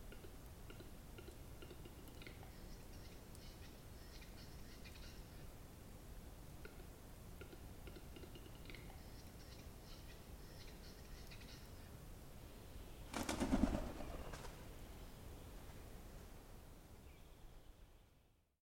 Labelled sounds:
Western Capercaillie (Tetrao urogallus)
- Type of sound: call